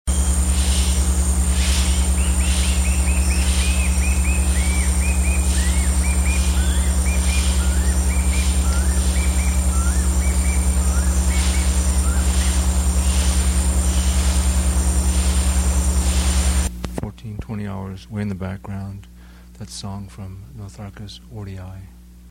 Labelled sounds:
Brown-banded Puffbird (Notharchus ordii)
- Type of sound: song
- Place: Cristalino Jungle Lodge, MT, Brazil
- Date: 2002-06-21 14:20
- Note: one distant song